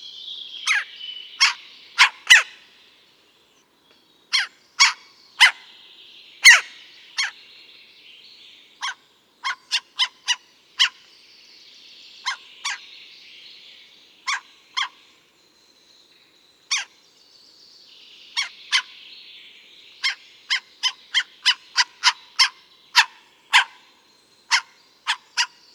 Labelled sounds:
European Green Woodpecker (Picus viridis)
- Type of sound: begging call